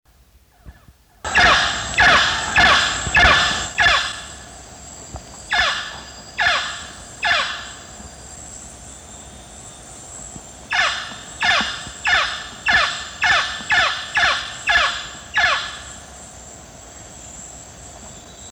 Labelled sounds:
Southern Mealy Amazon (Amazona farinosa)
- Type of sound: call
- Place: PNN Amacaycau, Leticia, Amazonas, Colombia
- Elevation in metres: 110